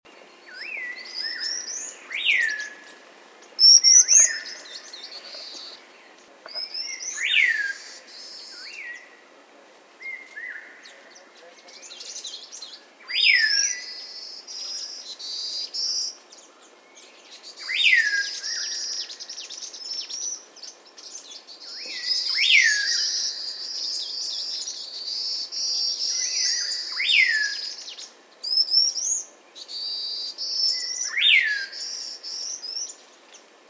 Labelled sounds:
Black-throated Parrotbill (Suthora nipalensis)
- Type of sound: call, song
- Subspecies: poliotis
- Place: Mishmi, rd up to Muyudia c1500-1700m, Arunachal Pradesh, India
- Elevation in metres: 1500
- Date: 2013-04-09 16:01
- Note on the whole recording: The parrotbills are making quiet chattering notes and the nasal sounds and there are a few song phrases - an upward series of three notes such as the one at 0:285 (28.5 sec). The laughingthrush was not seen but probably Chestnut-crowned